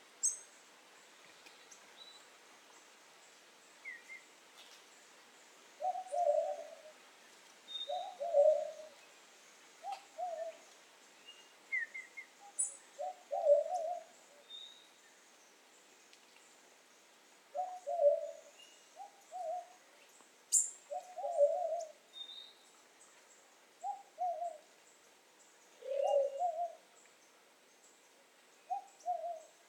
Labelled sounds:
Plumbeous Pigeon (Patagioenas plumbea)